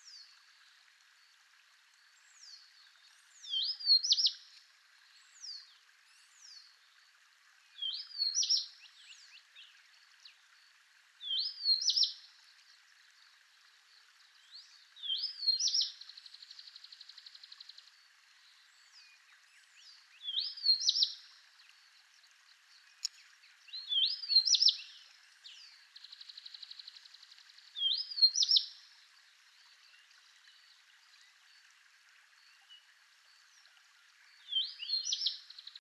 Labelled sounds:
Happy Wren (Pheugopedius felix)
- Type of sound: song